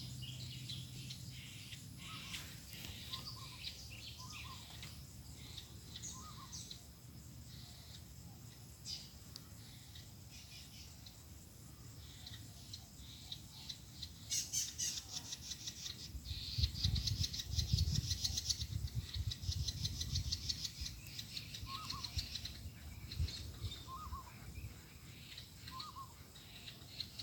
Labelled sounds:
Bar-breasted Honeyeater (Ramsayornis fasciatus)
- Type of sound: song